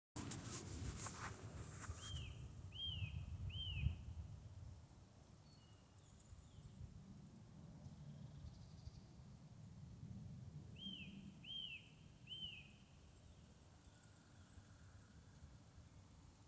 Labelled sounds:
Eurasian Nuthatch (Sitta europaea)
- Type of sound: call, song
- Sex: male
- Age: adult
- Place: Mottalciata, Provincia di Biella, Piemonte, Italy
- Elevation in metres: 280
- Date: 2023-03-03 15:01